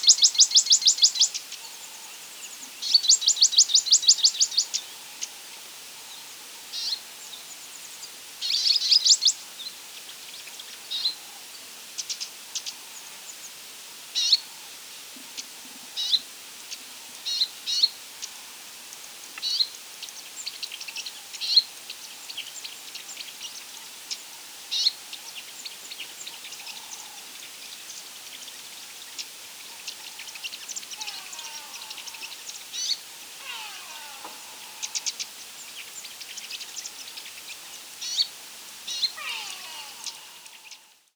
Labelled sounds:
White-bellied Sunbird (Cinnyris talatala)